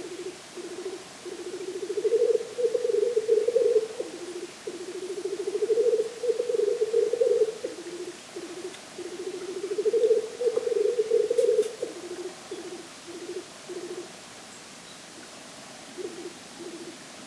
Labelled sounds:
Black Grouse (Lyrurus tetrix)
- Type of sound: song